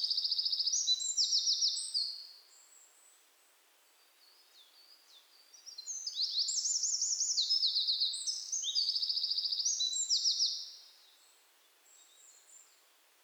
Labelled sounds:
Eurasian Wren (Troglodytes troglodytes)
- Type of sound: song